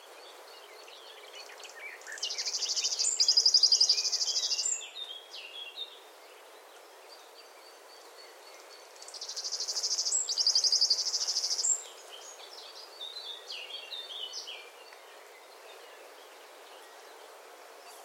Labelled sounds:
River Warbler (Locustella fluviatilis)
- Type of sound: song
- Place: Raalte, Raalte, Overijssel, Netherlands
- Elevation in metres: 0
- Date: 2018-05-26 13:10